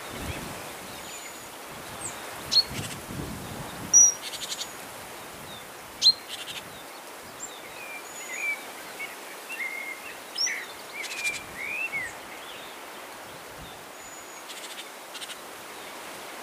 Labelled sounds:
Great Tit (Parus major)
- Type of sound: call